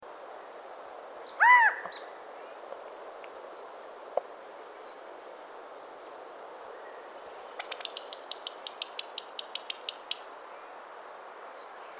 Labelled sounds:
California Quail (Callipepla californica)
- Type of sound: call
- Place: Mt Pinos, Ventura County, California, United States
- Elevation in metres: 2700
- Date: 2015-05-05 16:22